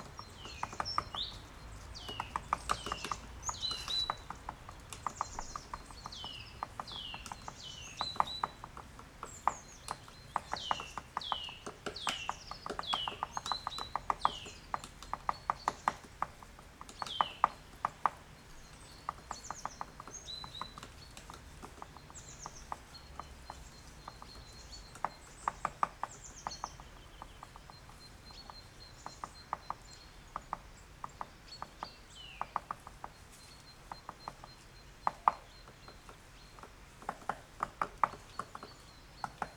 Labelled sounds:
Great Spotted Woodpecker (Dendrocopos major)
- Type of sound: call